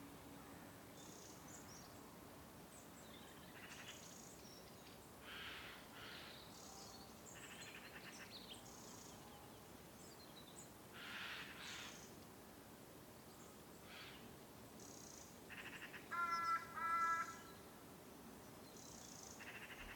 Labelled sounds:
Eurasian Magpie (Pica pica)
- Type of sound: call